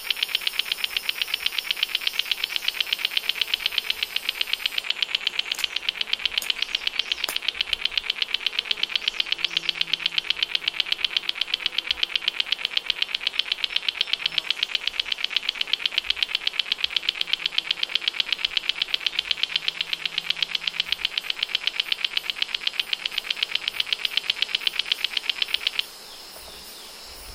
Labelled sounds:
Brown Bush Warbler (Locustella luteoventris)
- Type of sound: song